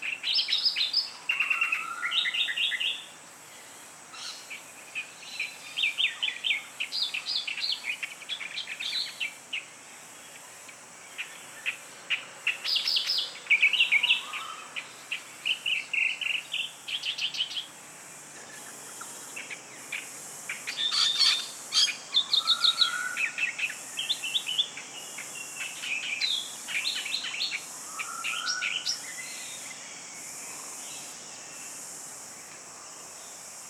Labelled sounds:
Australian Reed Warbler (Acrocephalus australis)
- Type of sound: song